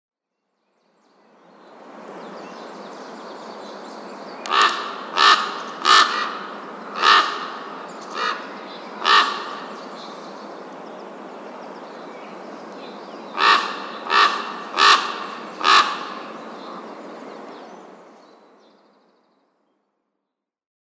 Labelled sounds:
Northern Raven (Corvus corax)
- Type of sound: call
- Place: Garderen - Military base Stroe, Netherlands
- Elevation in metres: 30
- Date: 2012-04-02 09:45
- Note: Military area. Presumably the male with response of a female. Call from out of tree